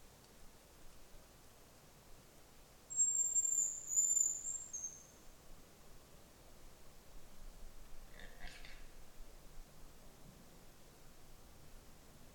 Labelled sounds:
Hazel Grouse (Tetrastes bonasia)
- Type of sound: song